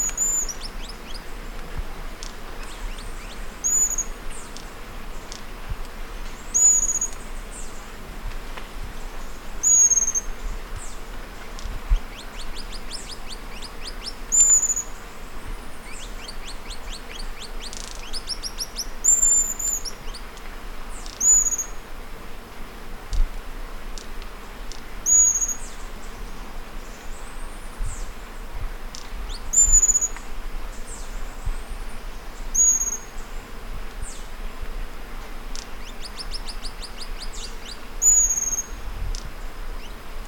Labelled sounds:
Bronze-olive Pygmy Tyrant (Pseudotriccus pelzelni)